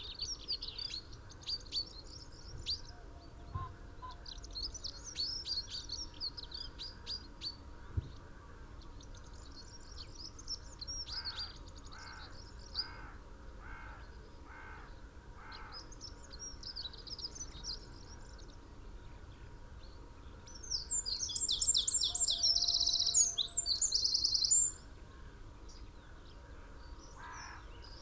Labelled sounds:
Dunnock (Prunella modularis)
- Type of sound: song